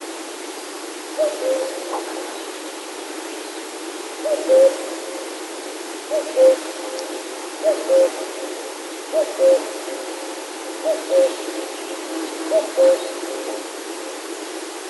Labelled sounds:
Common Cuckoo (Cuculus canorus)
- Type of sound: song
- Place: East of awo-Senioren Haunstetten - near Augsburg, Germany
- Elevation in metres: 500
- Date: 2015-06-12 19:30
- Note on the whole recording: in mixed forest --- sound was trapped -- same!!!(?) bird as XC255224